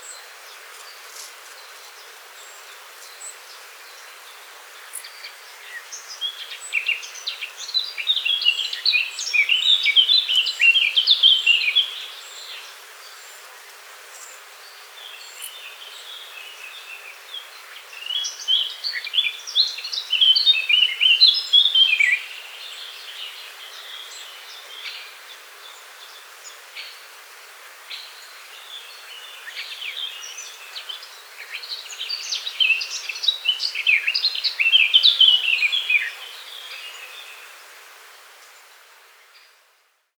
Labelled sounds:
Eurasian Blackcap (Sylvia atricapilla)
- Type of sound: song